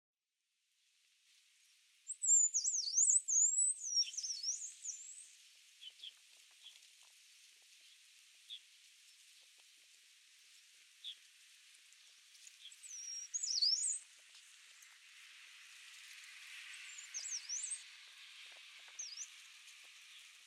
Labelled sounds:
Yellow-browed Warbler (Phylloscopus inornatus)
- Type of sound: call, song
- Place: Cape Nanhui, China
- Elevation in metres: 0
- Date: 2020-05-03 14:30